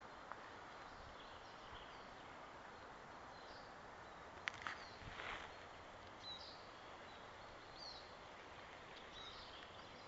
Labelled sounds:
Eurasian Siskin (Spinus spinus)
- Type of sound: call
- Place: Gornomariyskiy rayon, Mari El Republic, Russian Federation
- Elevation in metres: 80
- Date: 2013-04-29 18:30